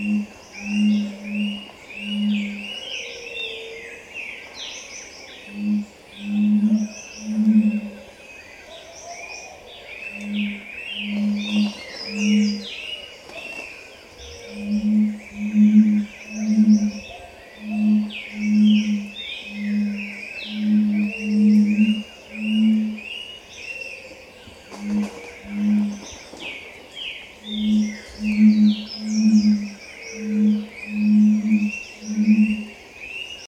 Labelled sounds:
Red-ruffed Fruitcrow (Pyroderus scutatus)
- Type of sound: song